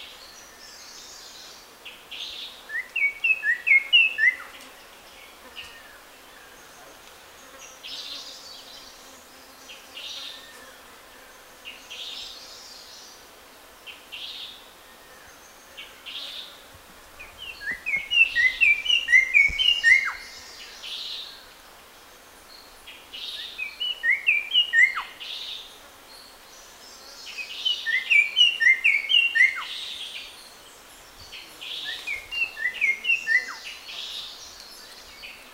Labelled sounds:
Lesser Vasa Parrot (Coracopsis nigra)
- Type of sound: song